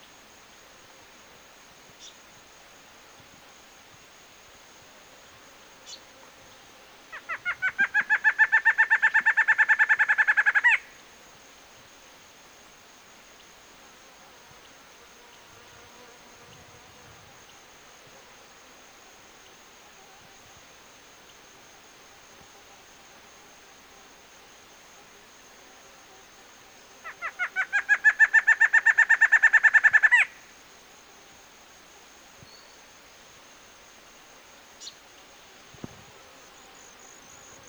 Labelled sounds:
Barred Antshrike (Thamnophilus doliatus)